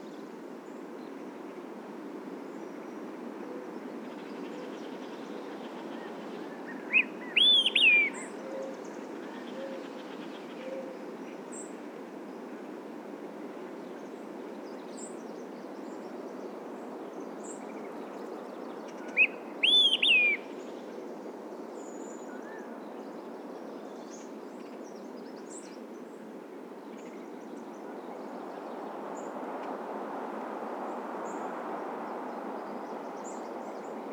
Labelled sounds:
Olive-sided Flycatcher (Contopus cooperi)
- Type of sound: song